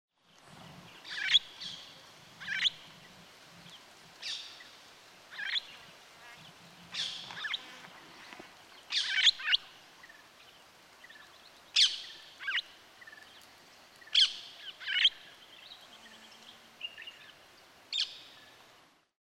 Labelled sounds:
Purple Starling (Lamprotornis purpureus)
- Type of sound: call
- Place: Kiang West, Lower River, Gambia
- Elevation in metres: 40
- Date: 2018-06-22 10:00
- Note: Call in flight. ID certainty 90%